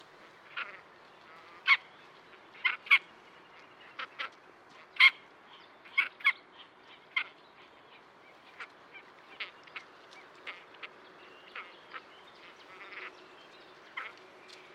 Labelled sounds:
Great Crested Grebe (Podiceps cristatus)
- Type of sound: call
- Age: adult
- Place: Arrondissement d’Ath (near Bernissart), Hainaut, Wallonia, Belgium
- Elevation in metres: 20
- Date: 2024-02-16 12:00
- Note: Calls sharper and less hoarse than usual. HPF 750Hz -6dB, +6dB